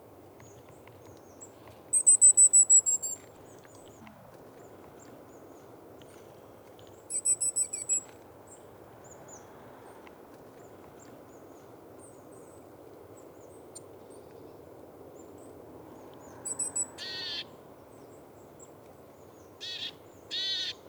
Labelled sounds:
Willow Tit (Poecile montanus)
- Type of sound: song
- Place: Høsbjør, Ringsaker, County of Hedmark, Norway
- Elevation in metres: 150
- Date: 2022-10-30 13:54